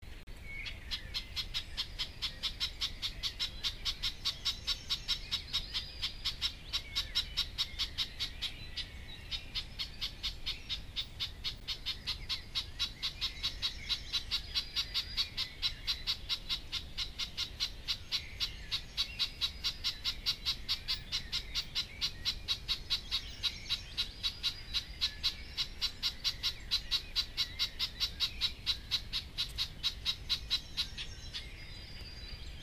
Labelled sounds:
Garden Warbler (Sylvia borin)
- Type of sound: alarm call
- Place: Oder-Spree (near Spreenhagen), Brandenburg, Germany
- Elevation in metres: 40
- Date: 2014-06-08 04:14